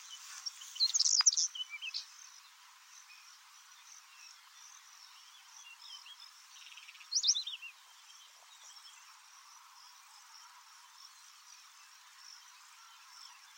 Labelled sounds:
Whinchat (Saxicola rubetra)
- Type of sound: song
- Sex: male
- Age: adult
- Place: Oprisavci, Općina Oprisavci, Brodsko-posavska županija, Croatia
- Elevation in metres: 80
- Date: 2021-07-02 10:00
- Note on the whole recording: HPF 1000Hz due to wind